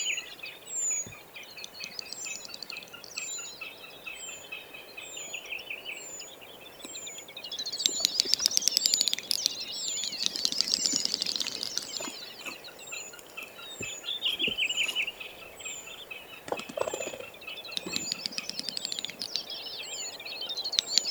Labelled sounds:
Great Snipe (Gallinago media)
- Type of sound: lekking display male